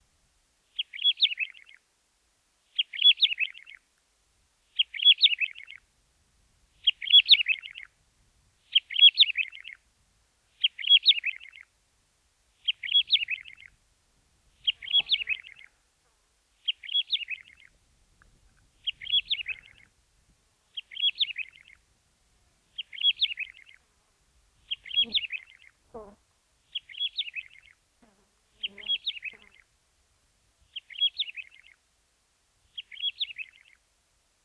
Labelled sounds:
Red Lark (Calendulauda burra)
- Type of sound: song
- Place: Koa Dunes, Northern Cape, South Africa
- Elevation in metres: 850
- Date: 2018-10-27 18:00